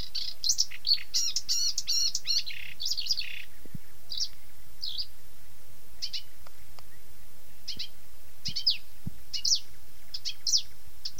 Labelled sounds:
Marsh Warbler (Acrocephalus palustris)
- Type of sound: song